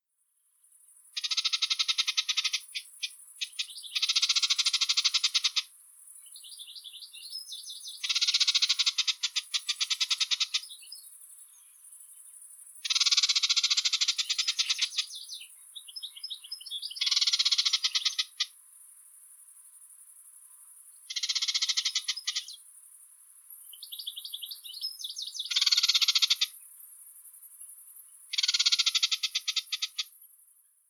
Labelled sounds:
Melodious Warbler (Hippolais polyglotta)
- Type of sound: alarm call
- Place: Lurcy-Lévis, Allier, Auvergne, France
- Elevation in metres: 260
- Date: 2015-07-12 21:03